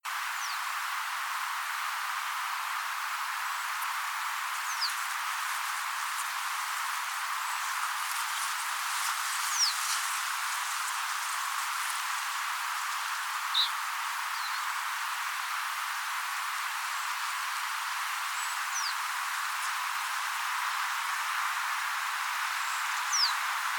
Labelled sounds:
Common Reed Bunting (Emberiza schoeniclus)
- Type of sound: call, flight call
- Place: Gedser, Kroghage, Denmark
- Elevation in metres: 3
- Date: 2017-11-04 07:27
- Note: Call of birds (two) on migration. Filtering option 'high pass' used in Audacity. In addition, a volume increase applied